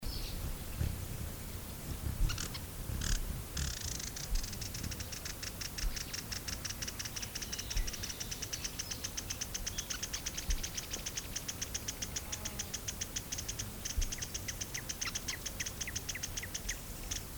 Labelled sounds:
Amazilia Hummingbird (Amazilis amazilia)
- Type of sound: song
- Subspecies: dumerilii
- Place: Guayas: 3 km E Pacoa Beach, Ecuador
- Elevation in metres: 10
- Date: 2003-12-01 07:25